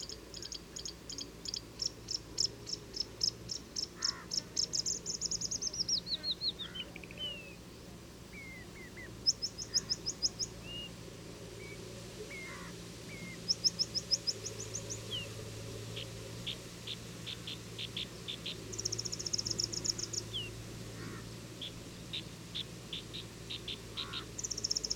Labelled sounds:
Singing Bush Lark (Mirafra cantillans)